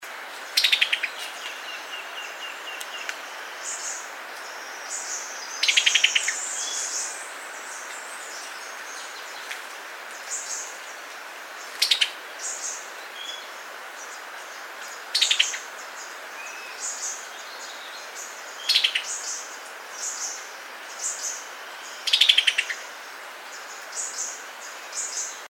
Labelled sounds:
Summer Tanager (Piranga rubra)
- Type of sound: call
- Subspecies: rubra
- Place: Tandayapa Bird Lodge, Tandayapa Valley, Pichincha, Ecuador
- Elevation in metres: 1750
- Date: 2007-03-06 07:09
- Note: Immature male